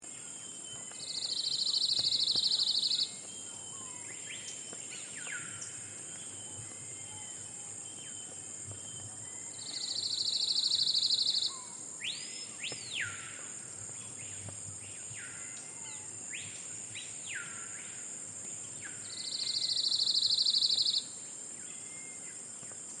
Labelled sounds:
Tooth-billed Wren (Odontorchilus cinereus)
- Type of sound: song
- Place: Cristalino Jungle Lodge, MT, Brazil
- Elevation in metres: 260
- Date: 2011-10-01 16:54
- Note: Wind noise filtered below 100 Hz. Bird atop the cachimboeira tree next to the 50m tower. Habitat is terra firme forest